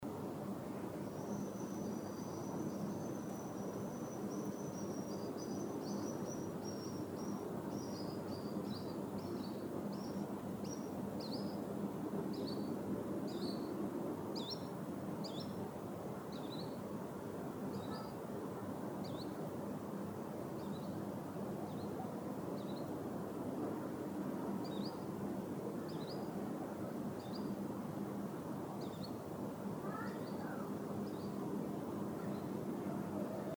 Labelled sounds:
Green Sandpiper (Tringa ochropus)
- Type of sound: flight call
- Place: 浙江, China
- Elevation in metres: 3
- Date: 2024-02-18 9:16